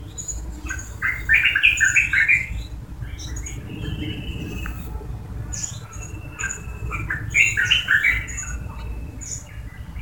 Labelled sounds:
Olive-winged Bulbul (Pycnonotus plumosus)
- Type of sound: song
- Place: Pulau Ubin, Singapore
- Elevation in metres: 0
- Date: 2018-08-09 08:59